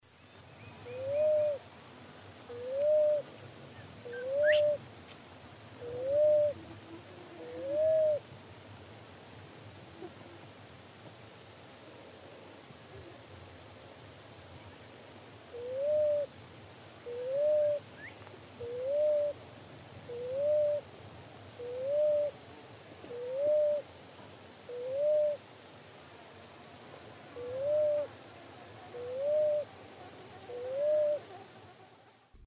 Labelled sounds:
Common Ground Dove (Columbina passerina)
- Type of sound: song
- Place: Los Cardones, Nicaragua
- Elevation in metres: 0
- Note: 5 rising hoots